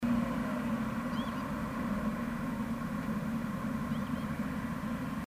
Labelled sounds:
Northern Lapwing (Vanellus vanellus)
- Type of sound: nocturnal flight call
- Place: Białystok, Białystok, podlaskie, Poland
- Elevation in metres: 150
- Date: 2019-10-30 19:30